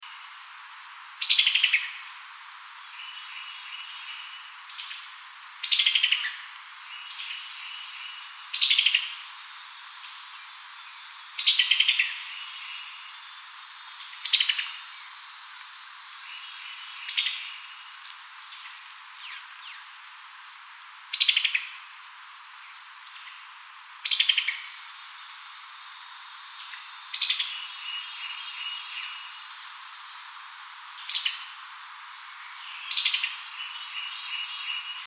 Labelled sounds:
Summer Tanager (Piranga rubra)
- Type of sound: call
- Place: Jasper, Jasper County, Texas, United States
- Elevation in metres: 40
- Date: 2018-05-31 12:17
- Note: Calling Summer Tanager, part of a group of about 4 birds. Appeared to be a young male, not completely red yet. Recorded at Martin Dies State Park Walnut Ridge Unit. 1000 Hz high pass filter applied and volume normalized